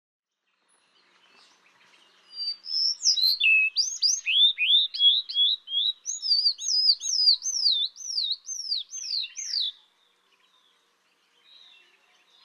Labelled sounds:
White-bellied Blue Robin (Sholicola albiventris)
- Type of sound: song
- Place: Deshadan Mountain Resort, Munnar, Idukki County, Kerala, India
- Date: 2017-04-14 16:30